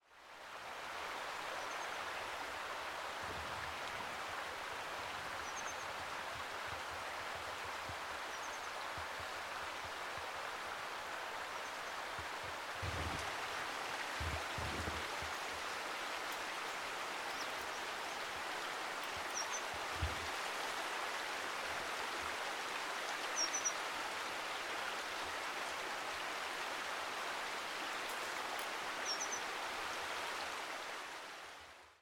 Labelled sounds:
Black-throated Accentor (Prunella atrogularis)
- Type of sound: call
- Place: Zhabagly, Tulkibas, South Kazakhstan Province, Kazakhstan
- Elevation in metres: 1500
- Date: 2012-10-02 08:00
- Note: Same bird as in XC679455